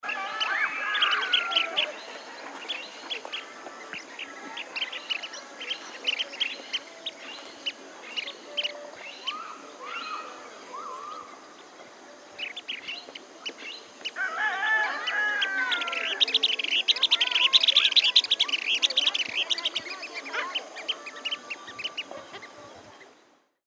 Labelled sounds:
Collared Plover (Charadrius collaris)
- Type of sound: call
- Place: Reserva Natural Palmarí, Rio Javarí, AM, Brazil
- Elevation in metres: 80
- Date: 2018-08-17 17:00